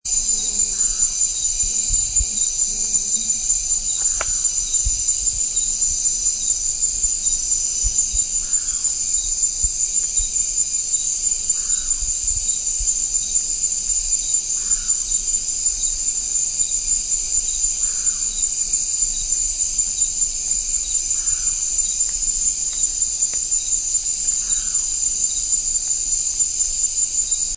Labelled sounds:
Ocellated Poorwill (Nyctiphrynus ocellatus)
- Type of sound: call
- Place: Serra dos Carajás, PA, Brazil
- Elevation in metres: 400
- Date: 2008-02-18 19:30